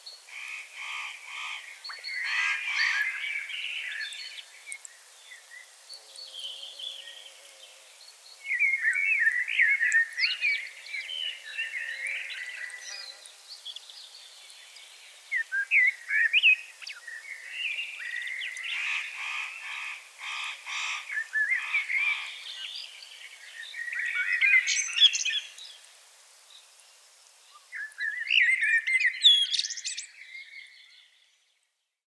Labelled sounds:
Spotted Nutcracker (Nucifraga caryocatactes)
- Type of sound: call